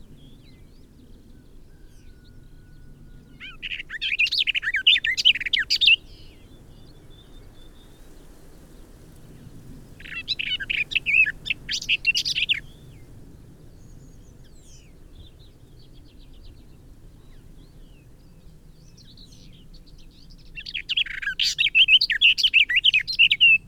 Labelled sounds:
Garden Warbler (Sylvia borin)
- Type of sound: song
- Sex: male
- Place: Ryedale District (near Helperthorpe), North Yorkshire, England, United Kingdom
- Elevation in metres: 80
- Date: 2011-06-01 06:45